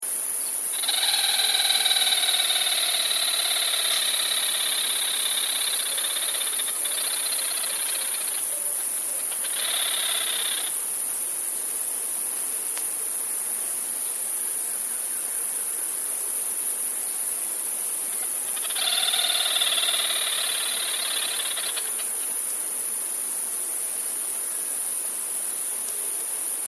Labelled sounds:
Least Grebe (Tachybaptus dominicus)
- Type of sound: call
- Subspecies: brachyrhynchus
- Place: Campo Mourao, Paraná., Brazil
- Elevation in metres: 600
- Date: 2013-09-21 08:30